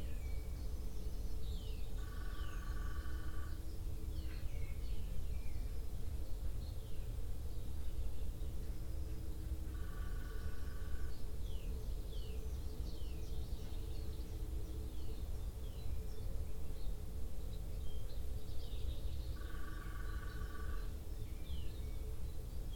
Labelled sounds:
Lesser Spotted Woodpecker (Dryobates minor)
- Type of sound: drumming